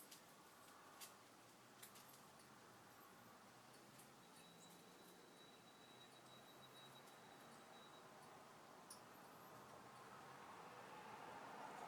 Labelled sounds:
White-throated Sparrow (Zonotrichia albicollis)
- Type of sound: song
- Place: Prince George, Fraser-Fort George, British Columbia, Canada
- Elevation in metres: 600
- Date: 2016-07-13 10:00
- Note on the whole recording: For WTSP project